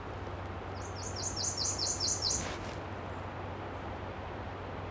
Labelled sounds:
Prothonotary Warbler (Protonotaria citrea)
- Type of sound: song
- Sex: male
- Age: adult
- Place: C&O Canal--Violette's Lock, United States
- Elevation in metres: 60
- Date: 2023-04-23 10:57